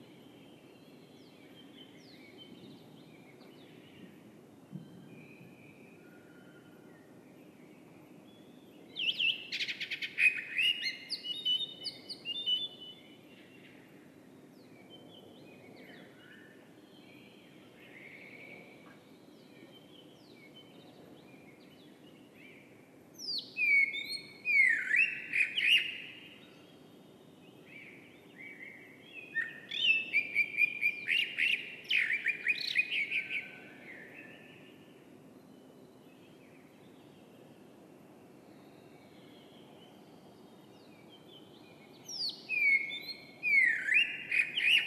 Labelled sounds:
Chinese Blackbird (Turdus mandarinus)